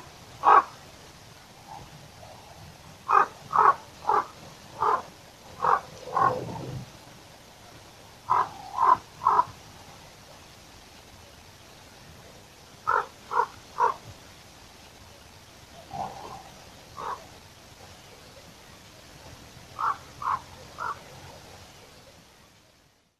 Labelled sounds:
Northern Raven (Corvus corax)
- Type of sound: flight call